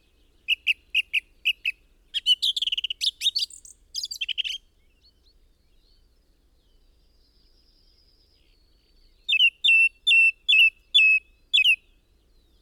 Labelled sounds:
Song Thrush (Turdus philomelos)
- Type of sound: song